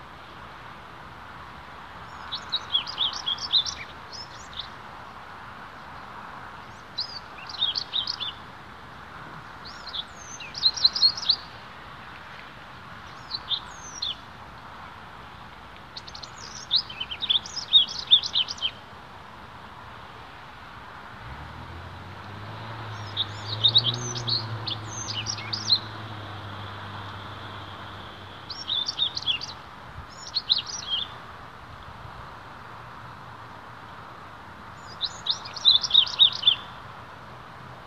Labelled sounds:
Bewick's Wren (Thryomanes bewickii)
- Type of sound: song